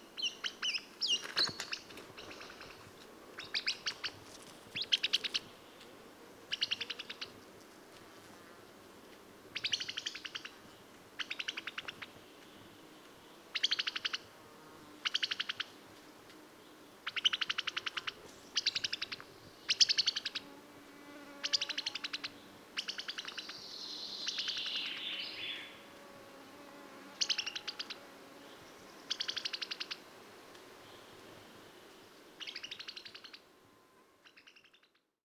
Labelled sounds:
Hazel Grouse (Tetrastes bonasia)
- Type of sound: alarm call, call
- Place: Stora Fjällets naturreservat, Granvik, Karlsborg, Västra Götaland, Sweden
- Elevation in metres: 190
- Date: 2013-06-18 17:24